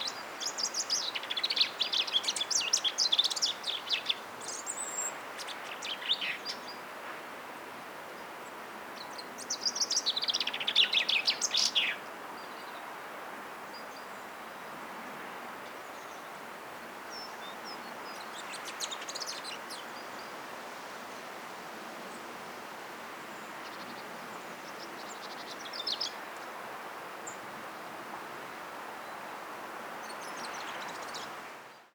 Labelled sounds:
Common Chaffinch (Fringilla coelebs)
- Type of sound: plastic song